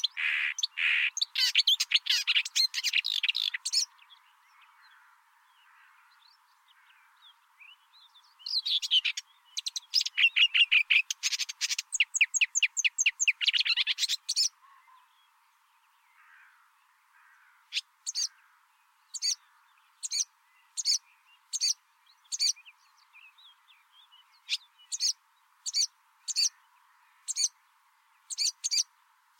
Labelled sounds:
Marsh Warbler (Acrocephalus palustris)
- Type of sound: song